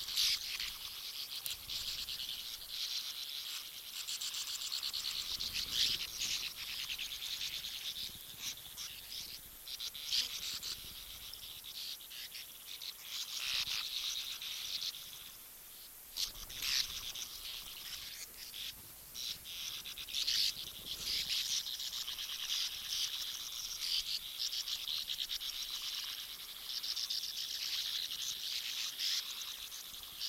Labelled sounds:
Sand Martin (Riparia riparia)